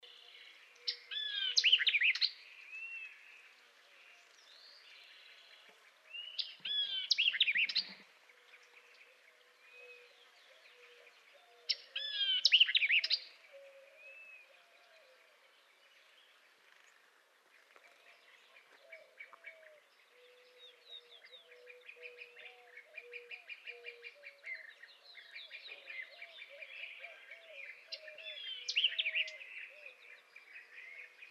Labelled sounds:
White-eyed Vireo (Vireo griseus)
- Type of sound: song
- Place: Portal, Arizona, United States
- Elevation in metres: 1400
- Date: 2015-05-19 08:28
- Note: singing inside dense thicket, second of two recordings; vagrant at this location, now a couple hundred meters from the first location; one of possibly several in this area this month; recorded near the Portal Post Office; documents extralimital occurrence